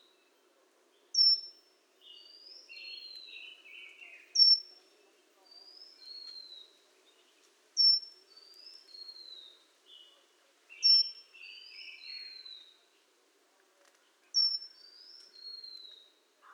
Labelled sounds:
Pygmy Cupwing (Pnoepyga pusilla)
- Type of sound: song